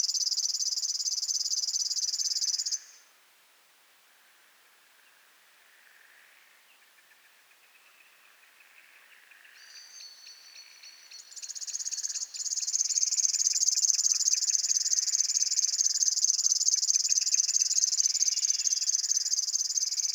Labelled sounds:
River Warbler (Locustella fluviatilis)
- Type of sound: song